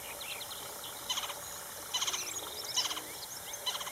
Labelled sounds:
Golden-fronted Woodpecker (Melanerpes aurifrons)
- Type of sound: call
- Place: García, García, Nuevo León, Mexico
- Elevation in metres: 850
- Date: 2017-06-25 09:30